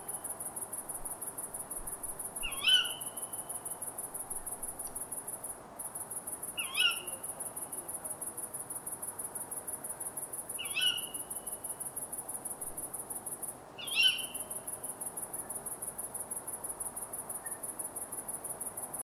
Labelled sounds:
Tawny Owl (Strix aluco)
- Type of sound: call